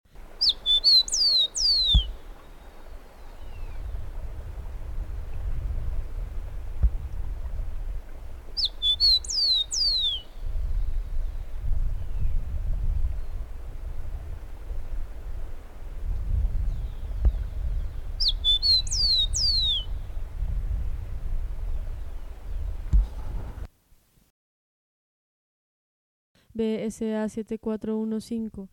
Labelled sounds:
Rufous-collared Sparrow (Zonotrichia capensis)
- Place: La Cristalina, Colombia
- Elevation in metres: 3300
- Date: 2002-02-20